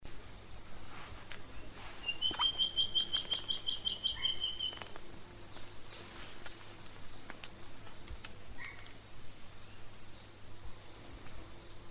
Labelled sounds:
Rufous-breasted Antpitta (Grallaricula leymebambae)
- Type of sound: song
- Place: Abra Patricia, Amazonas, Peru
- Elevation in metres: 2300
- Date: 2004-12-12 08:00